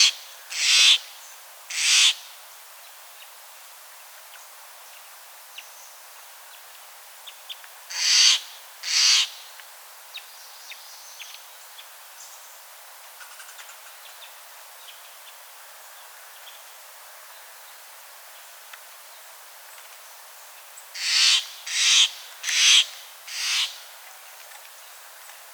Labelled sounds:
Steller's Jay (Cyanocitta stelleri)
- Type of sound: call
- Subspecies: azteca
- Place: Parque las maravillas, Ciudad de México, Mexico
- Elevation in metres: 3000
- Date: 2020-09-05 08:00
- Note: Mic parabólico MA1Len 13" en TASCAM dr-40X